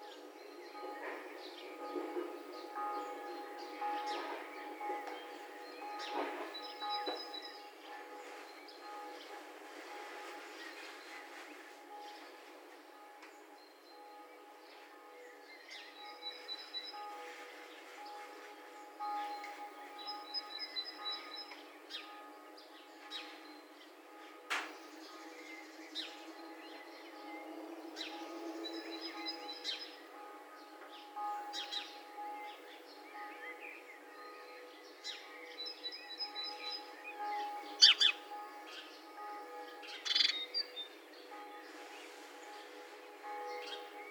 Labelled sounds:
House Sparrow (Passer domesticus)